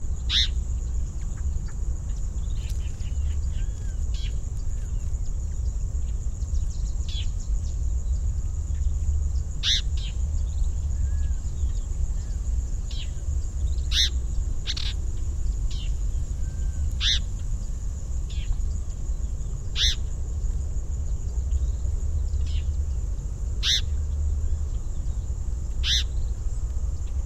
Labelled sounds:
White-throated Flycatcher (Empidonax albigularis)
- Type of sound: call, song
- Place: Minatitlan, refineria de SAnta Alejandrina, Veracruz, Mexico
- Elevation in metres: 40
- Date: 2015-10-30 08:30